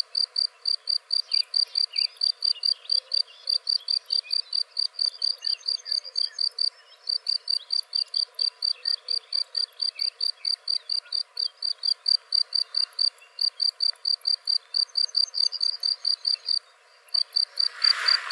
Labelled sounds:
Field Cricket (Gryllus campestris)
- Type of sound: song